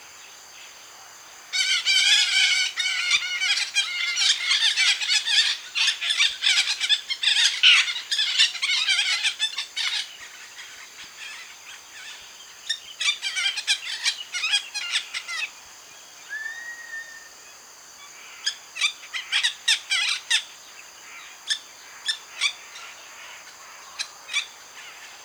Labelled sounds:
Red-breasted Parakeet (Psittacula alexandri)
- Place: Tambon Bang Phra, Amphoe Si Racha, Chang Wat Chon Buri, Thailand
- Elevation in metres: 60
- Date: 2020-10-02 07:30